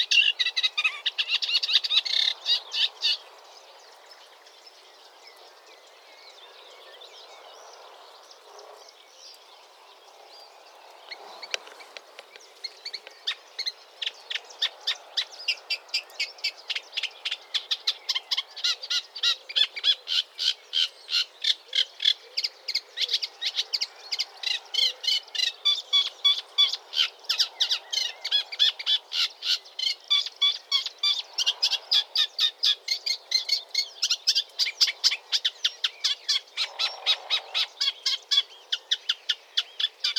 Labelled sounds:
Eurasian Reed Warbler (Acrocephalus scirpaceus)
- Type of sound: song